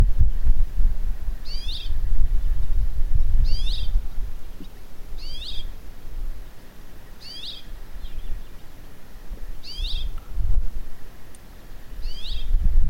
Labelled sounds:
Rock Sparrow (Petronia petronia)
- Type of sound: song
- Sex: female, male
- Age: adult
- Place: Ribera d'Ebre (near Rasquera), Tarragona, Catalonia, Spain
- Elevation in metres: 100
- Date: 2021-06-22 10:00